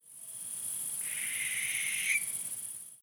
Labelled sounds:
Western Barn Owl (Tyto alba)
- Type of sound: flight call
- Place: Cordes-sur-Ciel, Tarn, Occitanie, France
- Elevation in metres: 300
- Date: 2020-08-06 23:15
- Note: High-pass filtered (350Hz, 6dB)